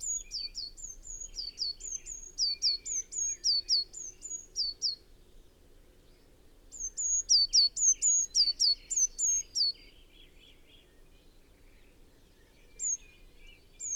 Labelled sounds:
Eurasian Blue Tit (Cyanistes caeruleus)
- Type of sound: call